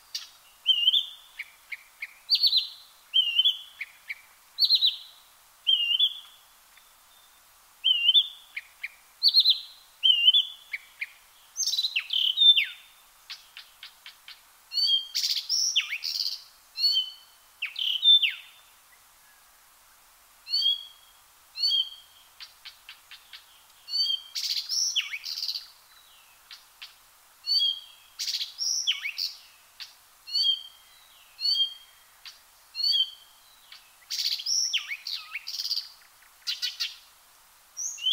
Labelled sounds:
Blyth's Reed Warbler (Acrocephalus dumetorum)